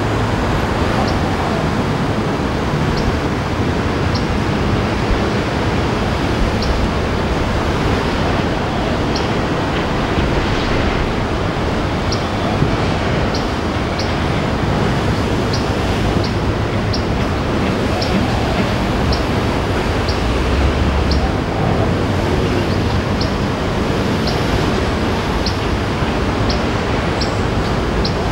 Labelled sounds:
Javan Munia (Lonchura leucogastroides)
- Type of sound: call